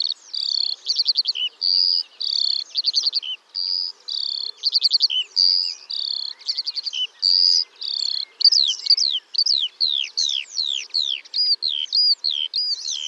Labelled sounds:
Eurasian Skylark (Alauda arvensis)
- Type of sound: song